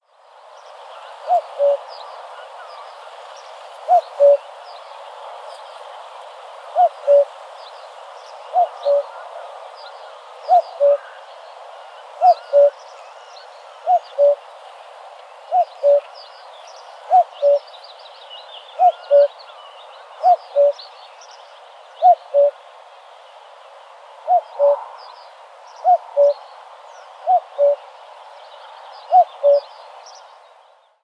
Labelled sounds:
Common Cuckoo (Cuculus canorus)
- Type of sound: song
- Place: Fiel-Sued, Dithmarschen, Schleswig-Holstein, Germany
- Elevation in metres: 1
- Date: 2011-05-20
- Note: in degenerated bog with shrubs, trees and reeds